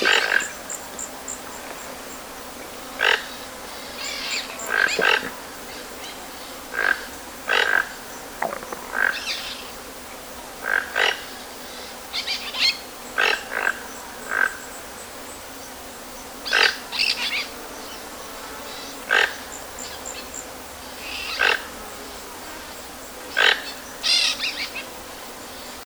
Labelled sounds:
Toco Toucan (Ramphastos toco)
- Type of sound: canto